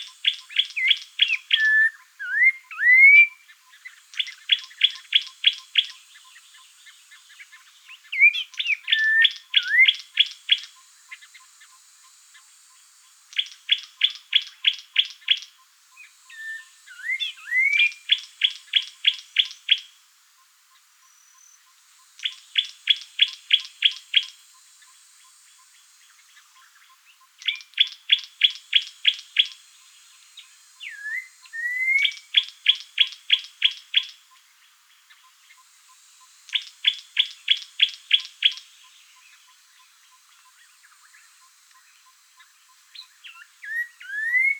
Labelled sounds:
Tanzanian Illadopsis (Illadopsis distans)